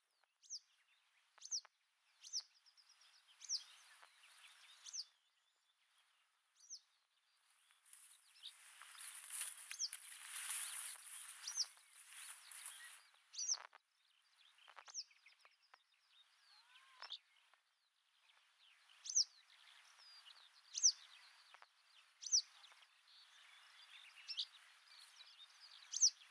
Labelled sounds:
Western Yellow Wagtail (Motacilla flava)
- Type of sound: alarm call
- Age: adult
- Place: Gmina Jaworzyna Śląska (near Jaworzyna Śląska), Powiat świdnicki, Dolnośląskie, Poland
- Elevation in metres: 220
- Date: 2021-06-18 10:00
- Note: Noises below 1 kHz were removed from the recording